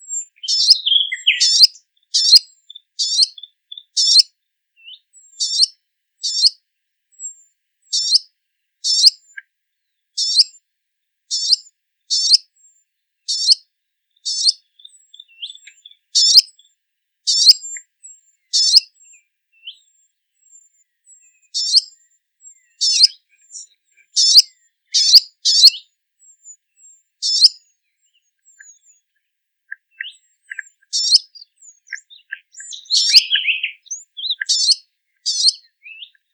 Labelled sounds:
White-bellied Sunbird (Cinnyris talatala)
- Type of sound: song
- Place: Ventersdorp, Southern DC, North West, South Africa
- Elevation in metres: 1500
- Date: 2018-11-29 06:00
- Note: Wind noise removed